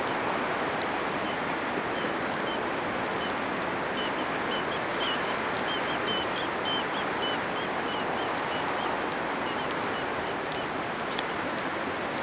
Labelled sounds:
Dunlin (Calidris alpina)
- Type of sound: call, flight call, nocturnal flight call
- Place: Ouessant, Finistère, Bretagne, France
- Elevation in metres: 30
- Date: 2020-08-18 01:00